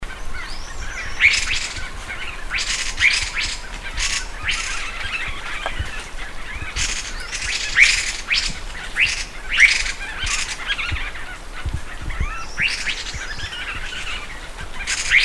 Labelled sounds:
Coral-billed Scimitar Babbler (Pomatorhinus ferruginosus)
- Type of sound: alarm call, call
- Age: adult
- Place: Deothang, Samdrup Jongkhar, Bhutan
- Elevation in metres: 1100
- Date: 2019-03-28 09:30